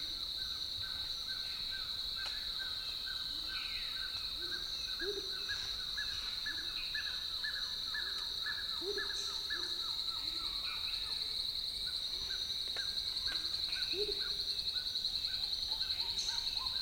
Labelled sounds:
Amazonian Motmot (Momotus momota)